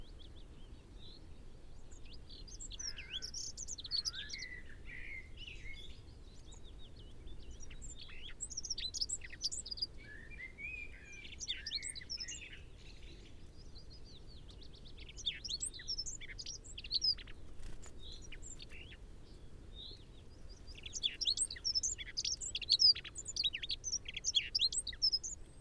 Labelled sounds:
Dunnock (Prunella modularis)
- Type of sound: song, subsong
- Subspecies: occidentalis
- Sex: male
- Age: adult
- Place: Ryedale District (near West Lutton), North Yorkshire, England, United Kingdom
- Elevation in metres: 100
- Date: 2022-04-20 05:55
- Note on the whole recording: Dunnock song ... not edited ... background noise ... two birds